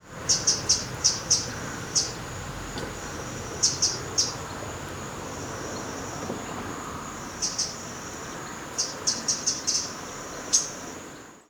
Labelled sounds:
Eurasian Wren (Troglodytes troglodytes)
- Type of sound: call
- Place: Ribeira da Assêca - Ponte São Domingos, Tavira, Faro, Portugal
- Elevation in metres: 10
- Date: 2021-07-23 19:11